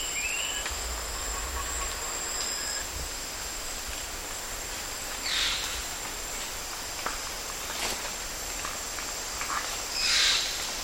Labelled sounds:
Drab Whistler (Pachycephala griseonota)
- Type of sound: song